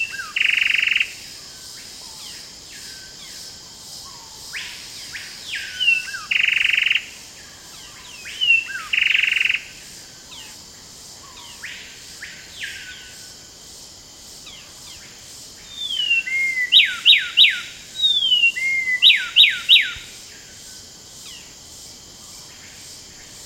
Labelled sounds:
Coraya Wren (Pheugopedius coraya)
- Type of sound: alarm call